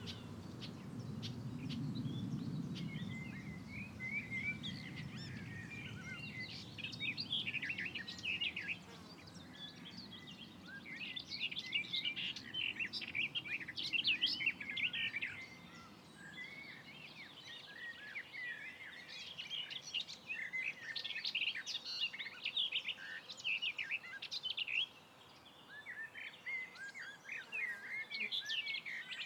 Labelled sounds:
Garden Warbler (Sylvia borin)
- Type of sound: song
- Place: Alderford Common, Norfolk, England, United Kingdom
- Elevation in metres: 20
- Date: 2016-05-11 13:00
- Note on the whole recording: Amplified by 100 Blackthorn thicket